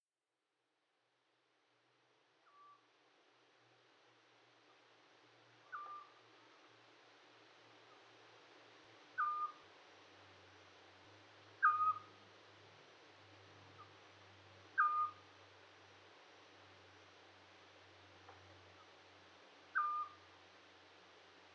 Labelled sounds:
Eurasian Scops Owl (Otus scops)
- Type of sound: song
- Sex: male
- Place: Ditiki Attiki, Attica, Attica, Greece
- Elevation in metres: 0
- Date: 2017-08-11 21:40
- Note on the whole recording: some annoying background noises deleted with high-pass deletion (Audacity)